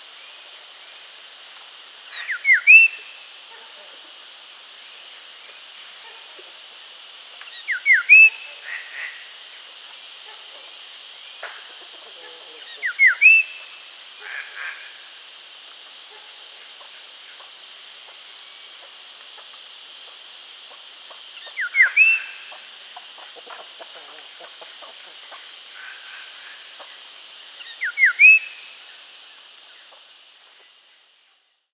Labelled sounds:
Common Iora (Aegithina tiphia)
- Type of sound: song